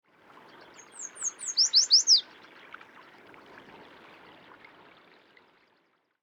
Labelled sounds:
American Yellow Warbler (Setophaga aestiva)
- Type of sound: song
- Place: Nome, Nome Census Area, Alaska, United States
- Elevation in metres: 0
- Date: 2017-06-06 12:32